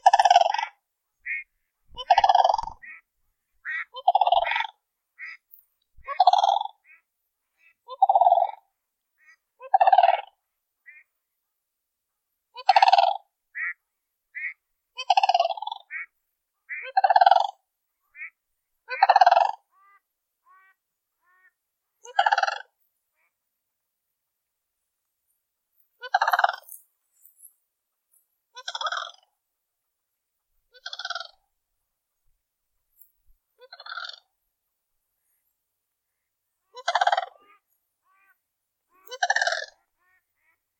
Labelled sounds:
Sandhill Crane (Antigone canadensis)
- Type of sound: call
- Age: adult
- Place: Mud lake Road Ponds (near Markleeville), Alpine County, California, United States
- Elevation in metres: 1600
- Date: 2019-04-28 17:30
- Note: Pond Tascam Dr-05 Audacity